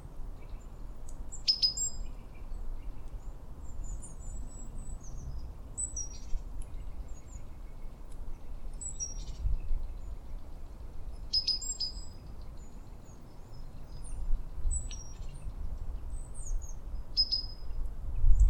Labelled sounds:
Great Tit (Parus major)
- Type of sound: song
- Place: Laakdal, Antwerpen, Vlaanderen, Belgium
- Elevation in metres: 40
- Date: 2016-12-24 11:55